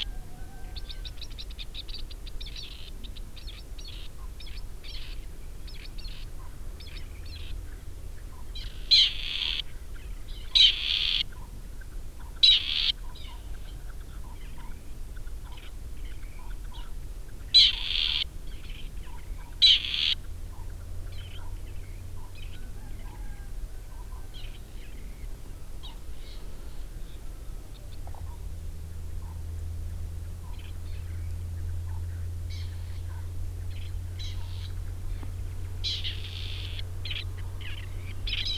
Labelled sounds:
Grey Partridge (Perdix perdix)